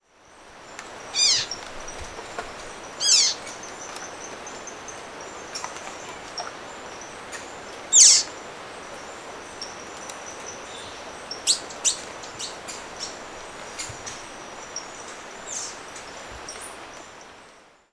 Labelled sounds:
Slaty Antwren (Myrmotherula schisticolor)
- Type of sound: call
- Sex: male
- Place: Reserva Natural río Ñambí, Vereda el Barro, Altaquer, Barbacoas, Nariño., Colombia
- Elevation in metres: 1300
- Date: 2014-01-20 11:10
- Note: Calls of a male in mixed flock. Distance: 10 m to mic. ID accurancy: 100%. Habitat: Understory of Low montane rain forest. Code: NAMBI _1362B. TASCAM DR 100 MKII with Sennheiser ME 66